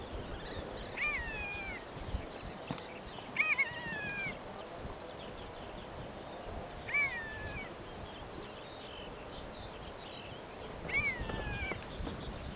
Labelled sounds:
Common Buzzard (Buteo buteo)
- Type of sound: alarm call, flight call
- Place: Saint-Rambert-d'Albon, Drôme, Auvergne-Rhône-Alpes, France
- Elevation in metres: 160
- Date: 2020-04-04 09:30